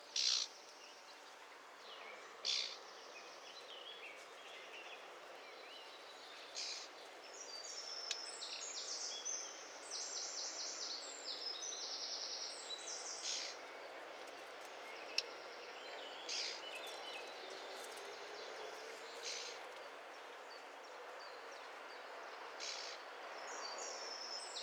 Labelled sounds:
Marsh Warbler (Acrocephalus palustris)
- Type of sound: "tek call", call, rattle
- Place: Gif-sur-Yvette, Essonne, Île-de-France, France
- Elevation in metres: 70
- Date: 2020-06-20 05:00